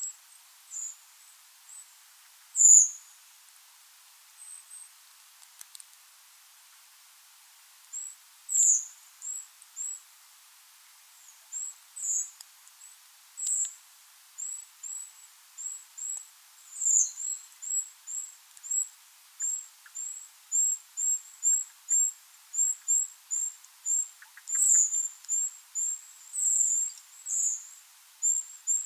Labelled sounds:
Eurasian Treecreeper (Certhia familiaris)
- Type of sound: call